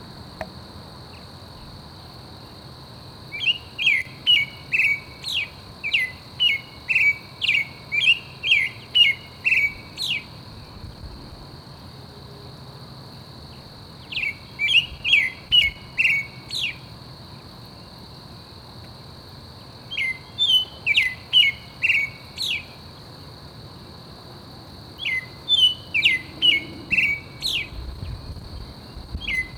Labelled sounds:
American Robin (Turdus migratorius)
- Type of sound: song, dawn
- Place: 9 (near Bossier City), Bossier Parish, Louisiana, United States
- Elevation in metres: 50
- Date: 2013-04-10 05:40